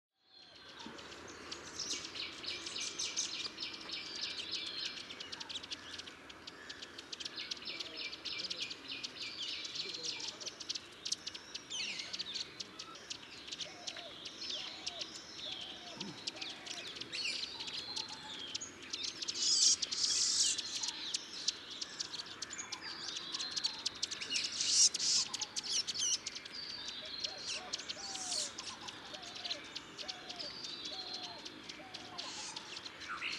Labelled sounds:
Velvet-fronted Nuthatch (Sitta frontalis)
- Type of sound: call, song
- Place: Surrey Birds Sanctuary, Sri Lanka
- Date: 2016-03-25 7:30